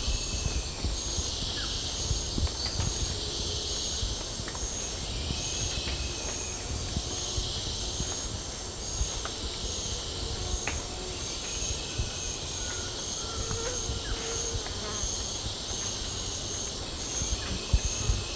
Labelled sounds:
Long-billed Hermit (Phaethornis longirostris)
- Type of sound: song